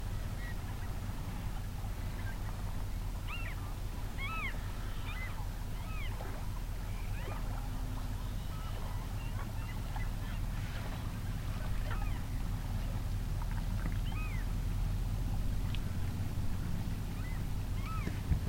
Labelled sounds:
Franklin's Gull (Leucophaeus pipixcan)
- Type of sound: call
- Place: Hope Lake, Glacier County, Montana, United States
- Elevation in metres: 1200
- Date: 2016-05-15 14:23